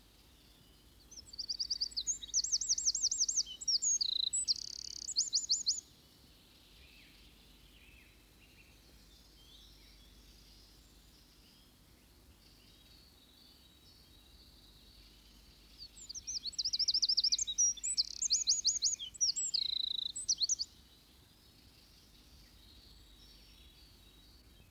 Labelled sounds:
Eurasian Wren (Troglodytes troglodytes)
- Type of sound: song
- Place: Säterdalen, Sweden
- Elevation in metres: 150
- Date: 1981-05-30 05:30
- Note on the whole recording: Song from a bird in a tree crown in the valley. No wind, +7 degrees. (Old tape recording)